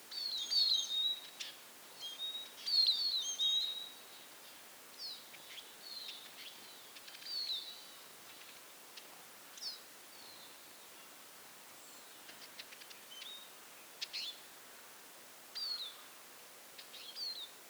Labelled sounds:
Eurasian Siskin (Spinus spinus)